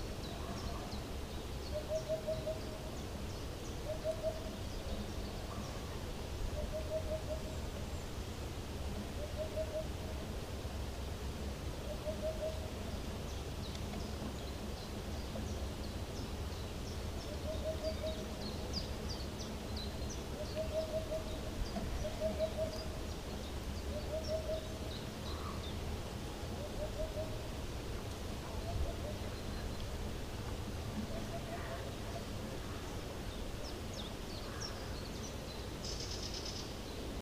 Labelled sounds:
Eurasian Hoopoe (Upupa epops)
- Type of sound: song